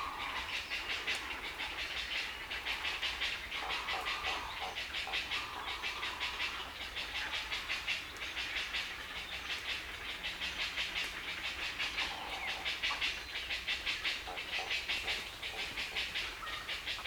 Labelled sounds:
Grey Heron (Ardea cinerea)